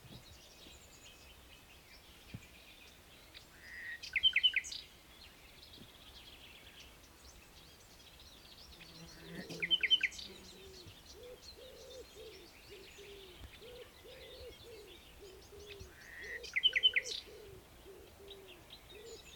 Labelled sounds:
Common Nightingale (Luscinia megarhynchos)
- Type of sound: song